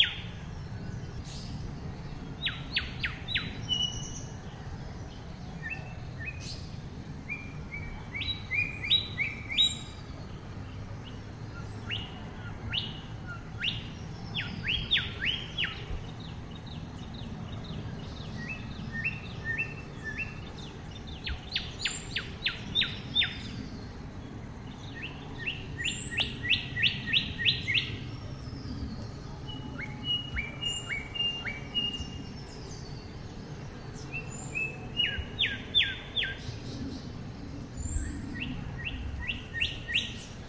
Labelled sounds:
Rusty-breasted Whistler (Pachycephala fulvotincta)
- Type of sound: song